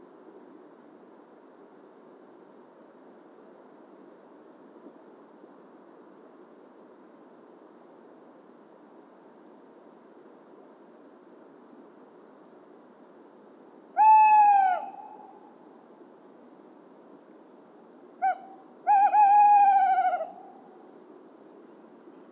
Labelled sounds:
Tawny Owl (Strix aluco)
- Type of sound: song